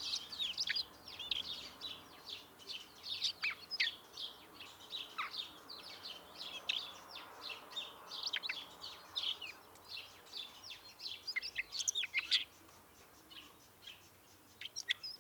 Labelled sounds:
Alpine Accentor (Prunella collaris)
- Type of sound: subsong